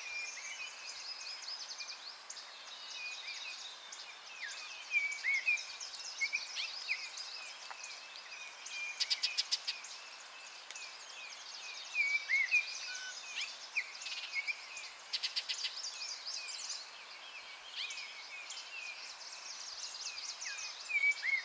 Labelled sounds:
Baltimore Oriole (Icterus galbula)
- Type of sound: dawn song